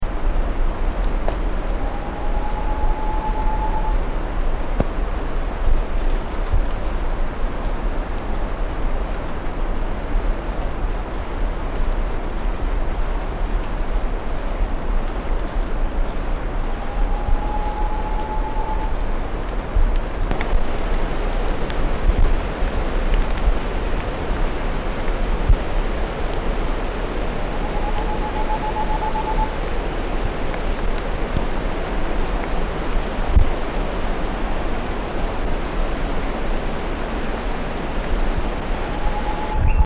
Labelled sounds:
Moustached Antpitta (Grallaria alleni)
- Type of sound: song
- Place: Guacamayos Ridge, Napo, Ecuador
- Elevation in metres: 2100
- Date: 2005-04-27 16:00